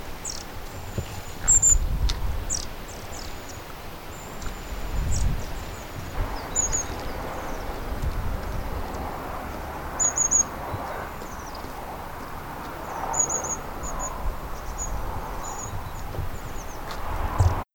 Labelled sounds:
Long-tailed Tit (Aegithalos caudatus)
- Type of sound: song
- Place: Yahyalı, Kayseri, Turkey
- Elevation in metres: 1500
- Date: 2017-08-10 14:00